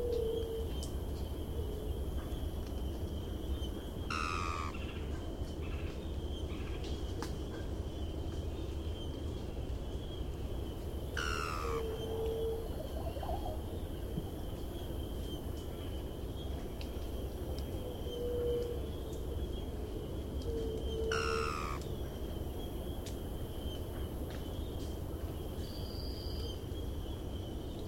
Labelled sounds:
Northern Bentbill (Oncostoma cinereigulare)
- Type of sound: song